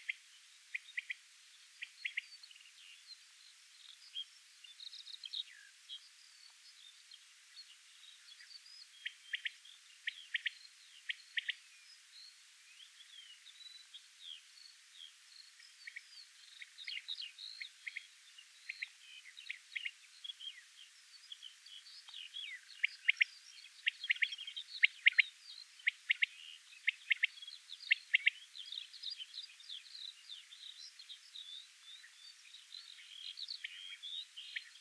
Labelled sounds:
Common Quail (Coturnix coturnix)